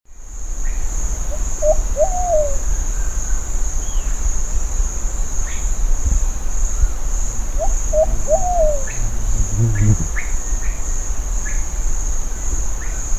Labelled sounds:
Plumbeous Pigeon (Patagioenas plumbea)
- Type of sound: song
- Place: Montezuma Peak Road, Pueblo Rico, Risaralda, W Andes - Tatama National Park, Colombia
- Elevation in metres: 1450
- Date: 2010-02-04 15:35